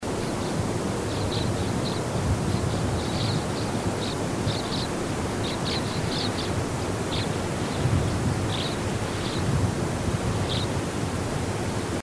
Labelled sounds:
Mountain Parakeet (Psilopsiagon aurifrons)
- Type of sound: call
- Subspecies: margaritae
- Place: Arequipa: above Chuquibamba, Peru
- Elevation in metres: 3600
- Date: 1987-05-08
- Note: Ref. tape 5B 6-8